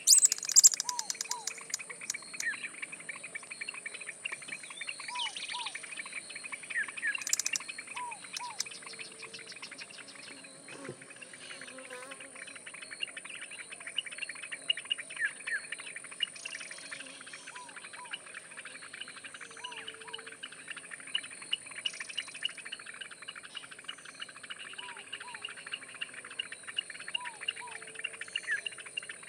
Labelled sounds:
Violet-crowned Hummingbird (Leucolia violiceps)